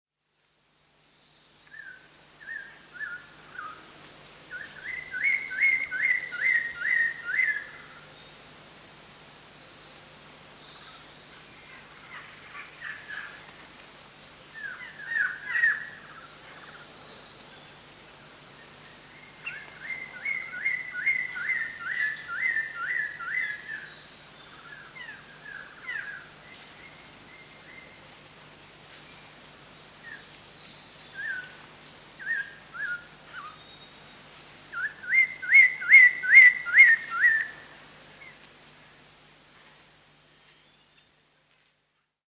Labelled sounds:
Chestnut-hooded Laughingthrush (Pterorhinus treacheri)
- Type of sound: song
- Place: Mount Kinabalu, Sabah, Borneo, Malaysia
- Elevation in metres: 1700